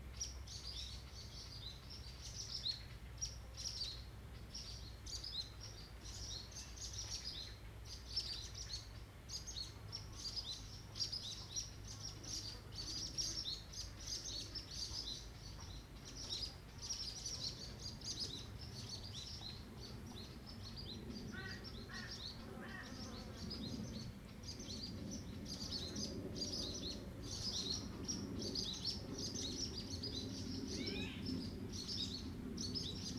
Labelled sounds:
Barn Swallow (Hirundo rustica)